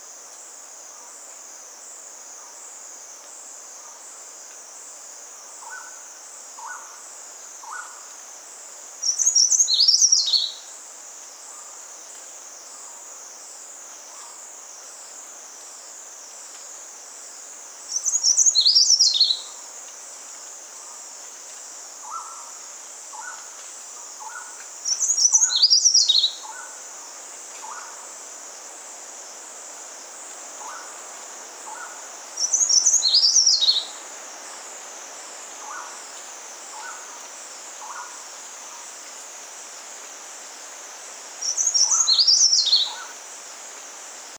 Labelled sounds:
Kloss's Leaf Warbler (Phylloscopus ogilviegranti)
- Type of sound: song